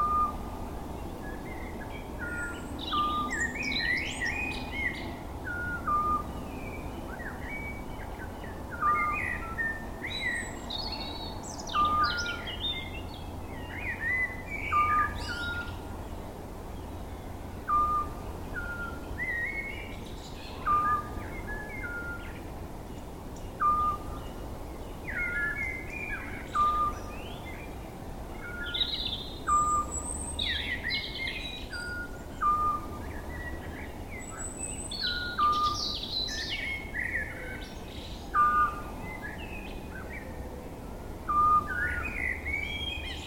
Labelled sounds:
Eurasian Scops Owl (Otus scops)
- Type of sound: song